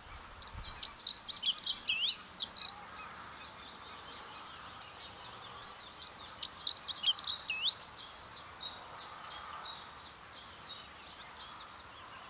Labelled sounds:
Dunnock (Prunella modularis)
- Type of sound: song